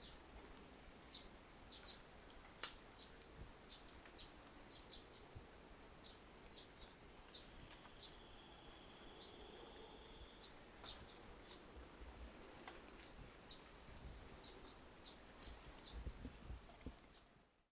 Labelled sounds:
Orange-crowned Fairywren (Clytomyias insignis)
- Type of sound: call